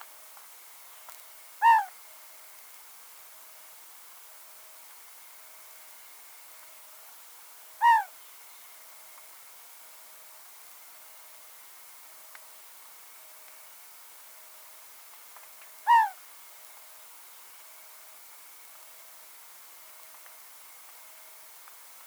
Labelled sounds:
Long-whiskered Owlet (Xenoglaux loweryi)
- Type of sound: song